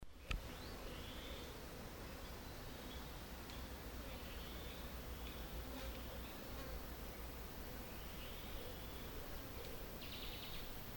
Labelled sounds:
Green-breasted Mango (Anthracothorax prevostii)
- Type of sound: flight song
- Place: Turquoise Bay Resort, José Santos Guardiola, Bay Islands (Roatán Island), Honduras
- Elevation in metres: 20
- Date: 2014-06-12 07:00
- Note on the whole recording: Song begins at 0:27